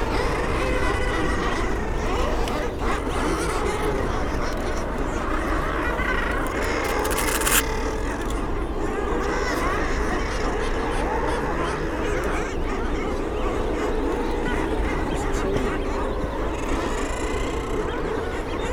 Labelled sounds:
Common Murre (Uria aalge)